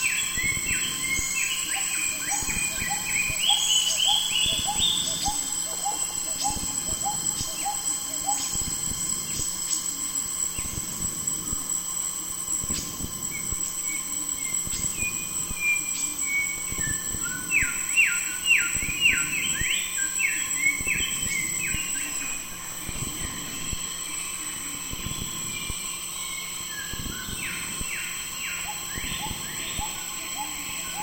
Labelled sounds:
Grey Whistler (Pachycephala simplex)